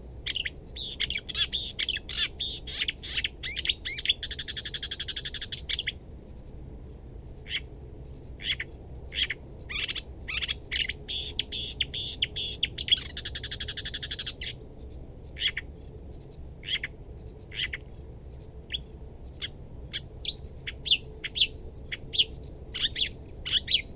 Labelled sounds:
Marsh Warbler (Acrocephalus palustris)
- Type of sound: song